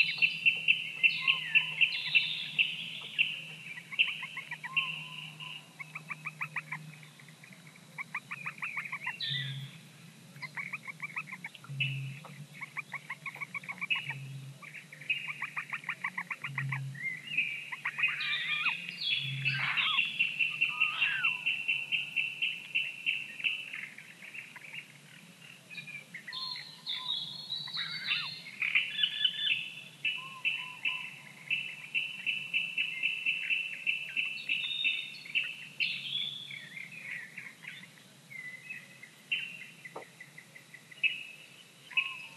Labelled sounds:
Water Rail (Rallus aquaticus)
- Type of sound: song